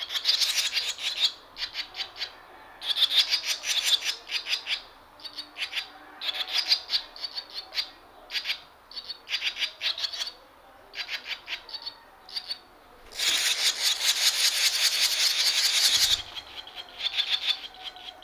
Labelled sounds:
Barn Swallow (Hirundo rustica)
- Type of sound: begging call